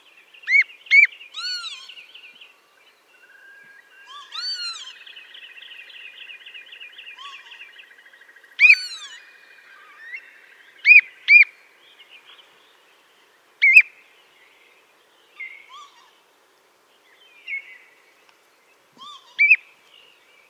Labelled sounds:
Common Ringed Plover (Charadrius hiaticula)
- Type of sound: alarm call, call
- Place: Kvelia, Lierne, Trøndelag, Norway
- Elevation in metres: 320
- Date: 2020-06-21 23:30